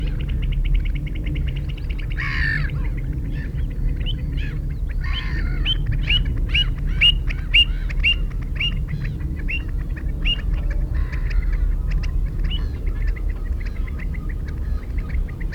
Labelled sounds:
Pied Avocet (Recurvirostra avosetta)
- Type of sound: call
- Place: Suffolk Coastal District (near Gedgrave), Suffolk, England, United Kingdom
- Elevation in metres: 0
- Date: 2000-04-22